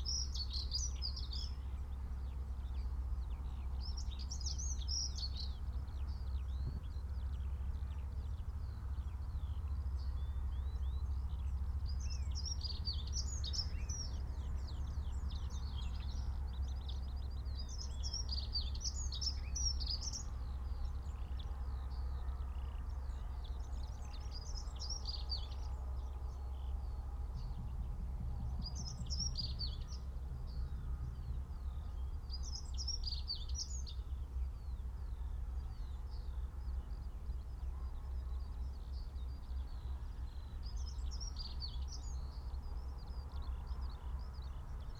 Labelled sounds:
Dunnock (Prunella modularis)